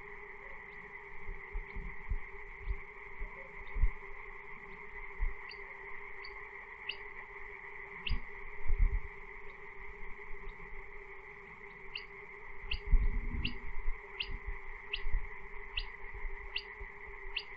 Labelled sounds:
Spotted Crake (Porzana porzana)
- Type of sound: song